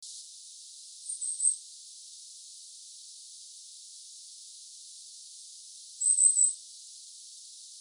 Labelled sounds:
Goldcrest (Regulus regulus)
- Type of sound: call
- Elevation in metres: 500
- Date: 2016-10-28 11:30